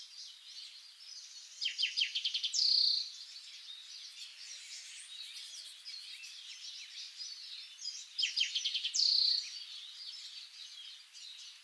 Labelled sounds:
Spotted Towhee (Pipilo maculatus)
- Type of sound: song